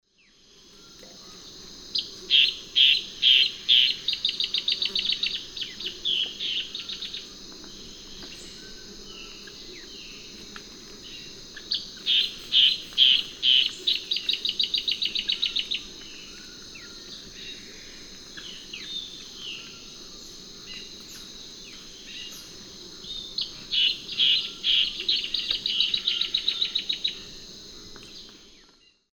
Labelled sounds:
Striated Antbird (Drymophila devillei)
- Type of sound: song
- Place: Napo: Río Hollín 17 road km NE Archidona, Ecuador
- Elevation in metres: 750